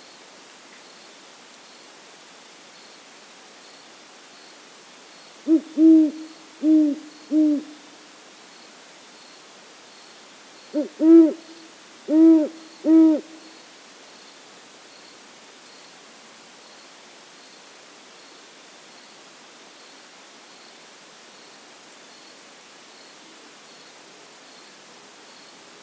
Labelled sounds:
Great Horned Owl (Bubo virginianus)
- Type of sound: song